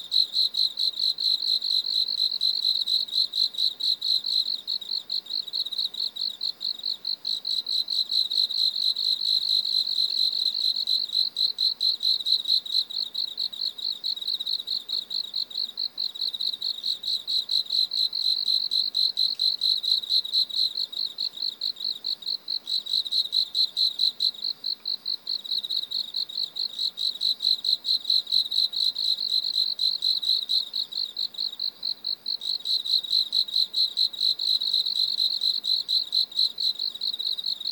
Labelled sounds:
Japanese burrowing cricket (Velarifictorus micado)
- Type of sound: calling song